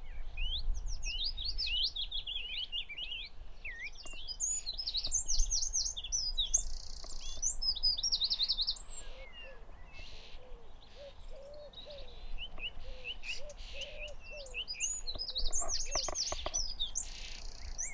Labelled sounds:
Willow Warbler (Phylloscopus trochilus)
- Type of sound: song